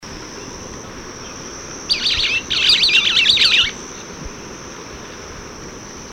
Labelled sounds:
Rusty-margined Flycatcher (Myiozetetes cayanensis)
- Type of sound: call
- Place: Esmeraldas: 7 km WNW Lita, Ecuador
- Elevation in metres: 775
- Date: 1992-08-20 17:16